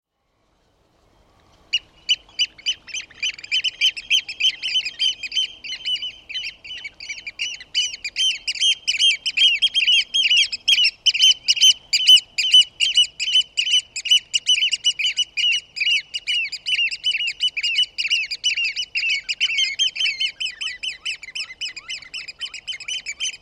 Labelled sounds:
Eurasian Oystercatcher (Haematopus ostralegus)
- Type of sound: call
- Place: Enseada de Espiñeiro, Arousa, Pontevedra, Galicia, Spain
- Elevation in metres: 0
- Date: 2022-09-03 13:00
- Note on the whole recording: Piping display